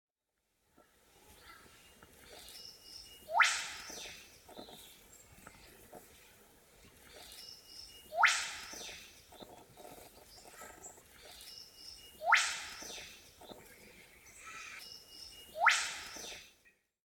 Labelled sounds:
Eastern Whipbird (Psophodes olivaceus)
- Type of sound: song
- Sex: male
- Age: adult
- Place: O'Reilly, Scenic Rim Regional, Queensland, Australia
- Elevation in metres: 650
- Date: 2020-10-27 11:54
- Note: Habitat: Rainforest understory. Adult male singing while foraging. Edit: Highpass filter 500 hrz 12 dB. Spectral denoise to attenuate hum of a nearby generator. Normalization -3db